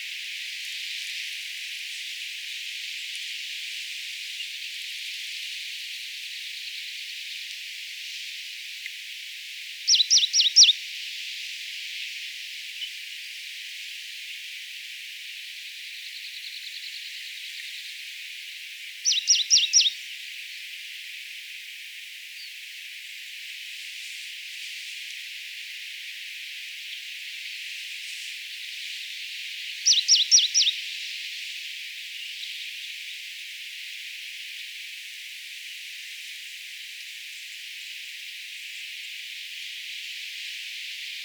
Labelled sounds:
Dusky Warbler (Phylloscopus fuscatus)
- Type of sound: song